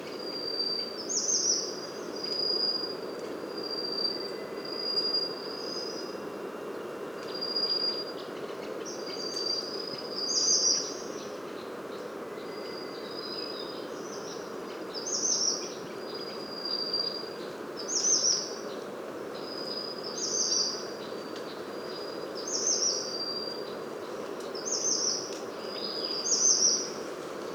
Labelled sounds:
Grey-chinned Minivet (Pericrocotus solaris)
- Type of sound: call
- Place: Zhongzhiguan Trail, Taiwan
- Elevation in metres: 2300
- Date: 2021-02-25 11:00